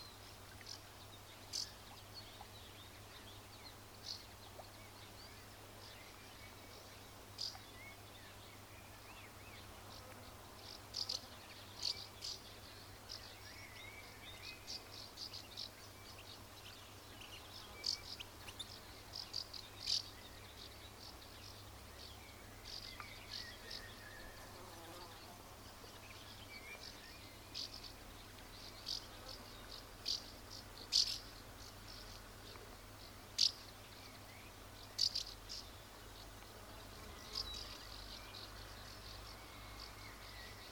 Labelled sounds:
Common House Martin (Delichon urbicum)